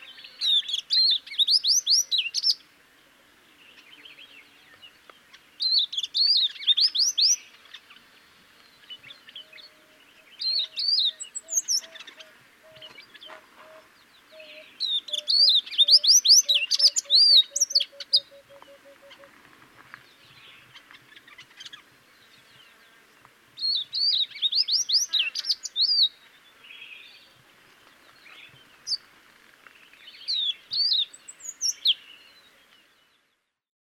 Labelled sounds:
Southern Grosbeak-Canary (Crithagra buchanani)
- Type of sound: song